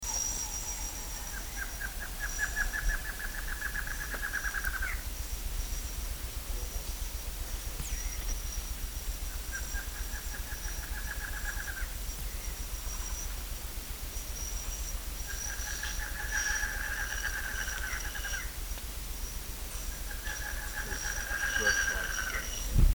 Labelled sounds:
Chestnut-backed Antshrike (Thamnophilus palliatus)
- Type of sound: song
- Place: Cristalino Jungle Lodge, MT, Brazil
- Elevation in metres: 240
- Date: 2004-06-11